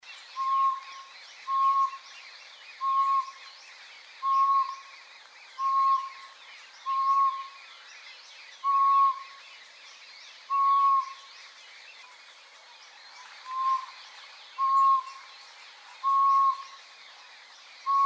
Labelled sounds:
Red-chested Owlet (Glaucidium tephronotum)
- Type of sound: call
- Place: Kanyanchu, Kibale Forest, Uganda
- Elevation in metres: 1400
- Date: 2015-03-05 09:06
- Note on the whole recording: One individual mobbed by a large group of songbirds calling from the canopy. Habitat: primary evergreen forest